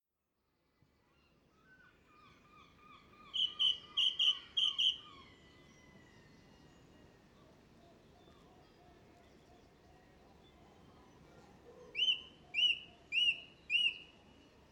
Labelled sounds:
Song Thrush (Turdus philomelos)
- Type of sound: song
- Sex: male
- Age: adult
- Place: Antifer, France
- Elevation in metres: 20
- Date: 2022-06-09 21:26